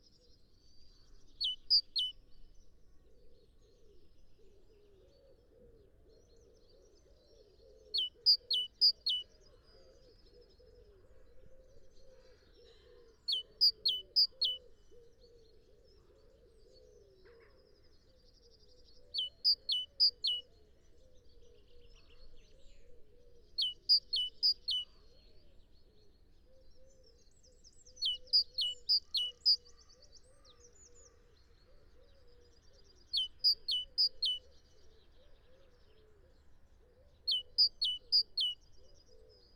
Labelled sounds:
Great Tit (Parus major)
- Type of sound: song